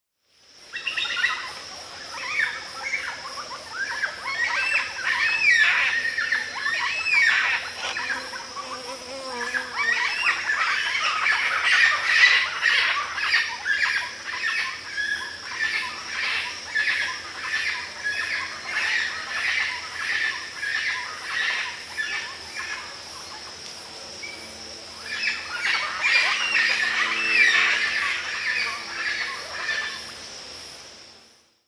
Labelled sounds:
Yellow-tailed Black Cockatoo (Zanda funerea)
- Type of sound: call, song
- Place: Darkes Forest, New South Wales, Australia
- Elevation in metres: 360
- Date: 2013-07-20 09:30